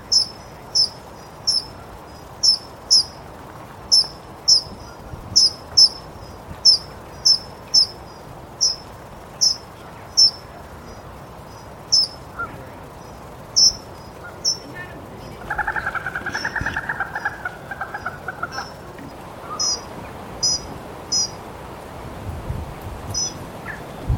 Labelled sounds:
Dunnock (Prunella modularis)
- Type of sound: call